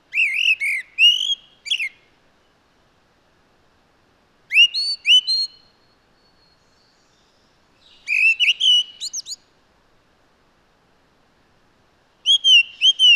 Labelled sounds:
Grey-winged Blackbird (Turdus boulboul)
- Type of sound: song